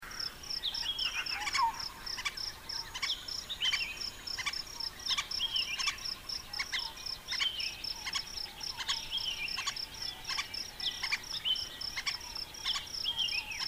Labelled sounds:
Black-headed Woodpecker (Picus erythropygius)
- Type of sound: call
- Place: Western Siem Pang area 2, Cambodia
- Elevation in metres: 70
- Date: 2011-02-16 08:30